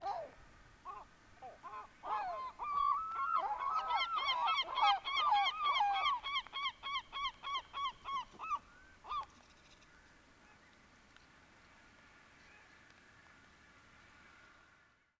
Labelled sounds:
Great Black-backed Gull (Larus marinus)
- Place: Kvaløyvågen, Tromsø, Troms og Finnmark, Norway
- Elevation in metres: 10
- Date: 2023-05-12 15:00